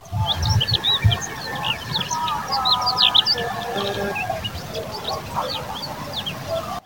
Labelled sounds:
Brown Rock Chat (Oenanthe fusca)
- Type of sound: song
- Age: adult
- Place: Koshta, Rewa, Madhya Pradesh, India
- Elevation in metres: 320
- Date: 2021-03-19 08:00